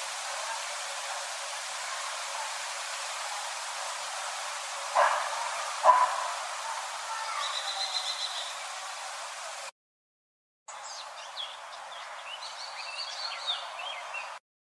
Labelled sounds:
Common Kestrel (Falco tinnunculus)